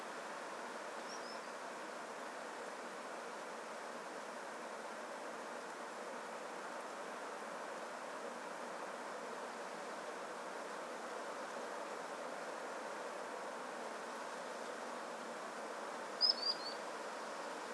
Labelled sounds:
Common Sandpiper (Actitis hypoleucos)
- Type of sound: call, nocturnal flight call
- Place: Knott End-on-Sea, Fylde, Lancashire, England, United Kingdom
- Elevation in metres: 0
- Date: 2018-07-31 00:35